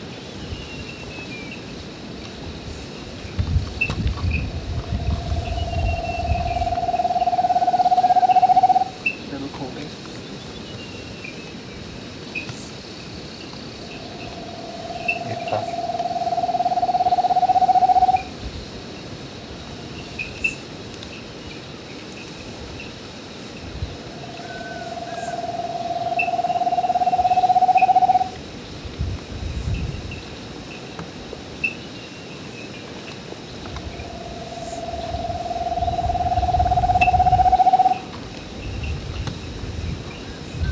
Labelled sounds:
Undulated Antpitta (Grallaria squamigera)
- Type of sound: song